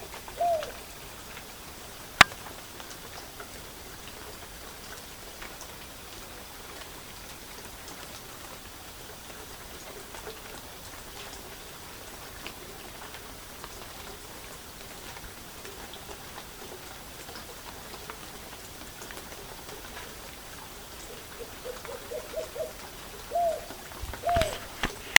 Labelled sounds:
Rufous-banded Owl (Strix albitarsis)
- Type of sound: song